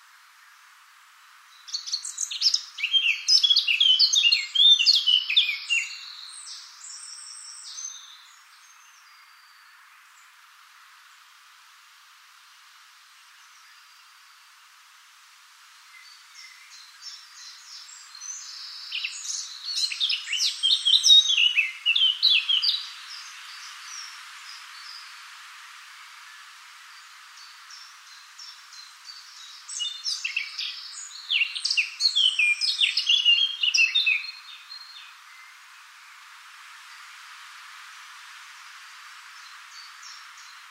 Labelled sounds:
Eurasian Blackcap (Sylvia atricapilla)
- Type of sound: song